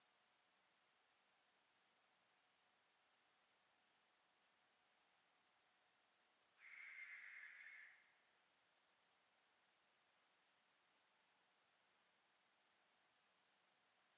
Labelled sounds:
Western Barn Owl (Tyto alba)
- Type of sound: flight call
- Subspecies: alba
- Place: Villelongue-de-la-Salanque, Pyrénées-Orientales, Occitanie, France
- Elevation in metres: 10
- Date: 2018-11-07 04:30
- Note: -filtre passe haut 1200k -habitat : ville, quartier résidenciel